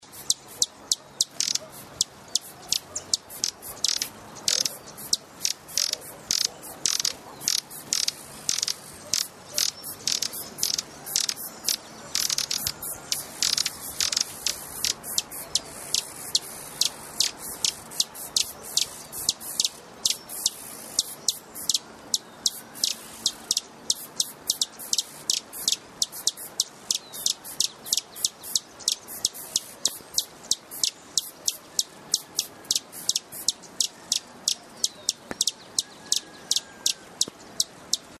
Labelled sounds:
Sparkling Violetear (Colibri coruscans)
- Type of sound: song
- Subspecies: coruscans
- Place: Parque Universitario (PUEAR), Universidad Nacional de Loja, Loja, Ecuador
- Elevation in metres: 2270
- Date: 2012-05-12 07:00